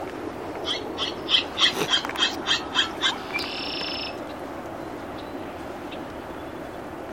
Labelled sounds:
Virginia Rail (Rallus limicola)
- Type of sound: call
- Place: Middletown, Newport County, Rhode Island, United States
- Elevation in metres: 5
- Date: 2016-04-02 08:30
- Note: Recorded with Canon EOS Rebel T3i built-in mic. Amplified and noise-removed using Audacity. Habitat: Edge of extensive phragmites and cattail vegetation. Near coast. Behavior: Skulking in vegetation, calling. Occasionally would pop out in between reed beds. Conditions: Light rain, ~40F, overcast, slight wind from south